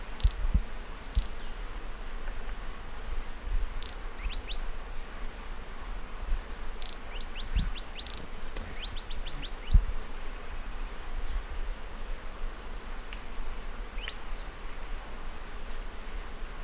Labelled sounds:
Bronze-olive Pygmy Tyrant (Pseudotriccus pelzelni)
- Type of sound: call, song
- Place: Canaan - Ratachal 1, Peru
- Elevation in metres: 2100
- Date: 2022-07-11 10:00